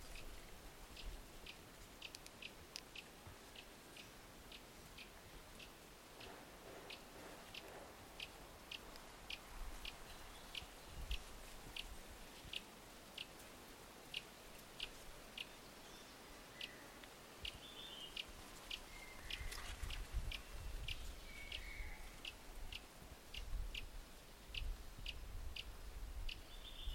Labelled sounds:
Grey-crowned Warbler (Phylloscopus tephrocephalus)
- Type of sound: call